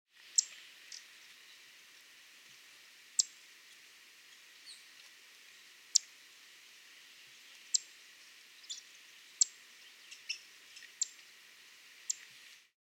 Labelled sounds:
Tropical Parula (Setophaga pitiayumi)
- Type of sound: call
- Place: Calilegua NP, Jujuy, Argentina
- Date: 2013-10-21 09:00